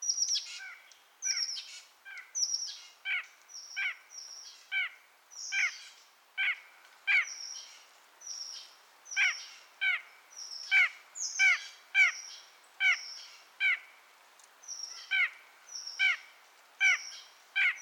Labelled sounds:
White-breasted Nuthatch (Sitta carolinensis)
- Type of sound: call